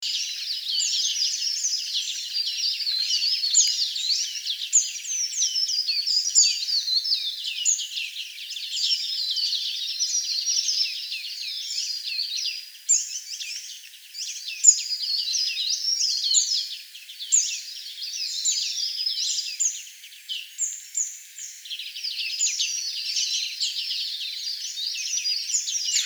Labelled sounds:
Black-capped White-eye (Zosterops atricapilla)
- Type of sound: call
- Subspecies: atricapilla
- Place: Mount Kerinci, West Sumatra, Sumatra, Indonesia
- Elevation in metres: 2000
- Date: 2016-07-04 08:20